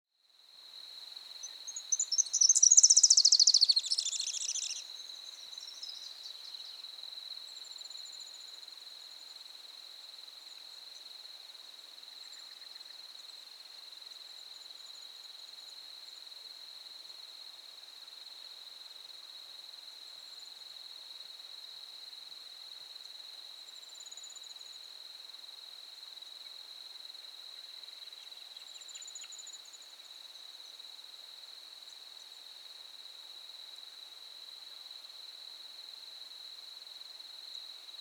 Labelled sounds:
Splendid Fairywren (Malurus splendens)
- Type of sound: call, song
- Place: Nombinnie Nature Reserve, New South Wales, Australia
- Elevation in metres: 160
- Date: 2021-10-07 20:30